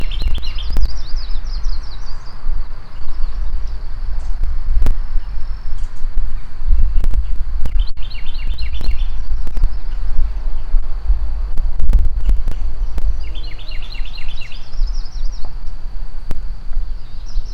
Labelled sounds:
Myrtle Warbler (Setophaga coronata)
- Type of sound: call, song
- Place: Red River National Wildlife Refuge- Headquarters Unit, Bossier Parish, Louisiana, United States
- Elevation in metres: 50
- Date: 2015-04-15 09:45